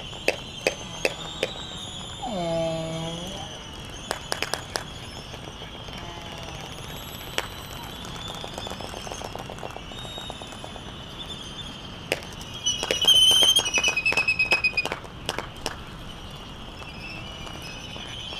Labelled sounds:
Laysan Albatross (Phoebastria immutabilis)